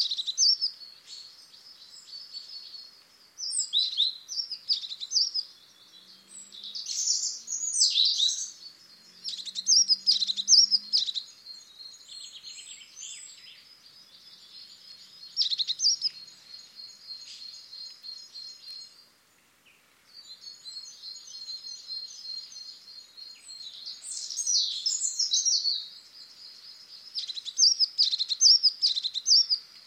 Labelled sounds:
European Crested Tit (Lophophanes cristatus)
- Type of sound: song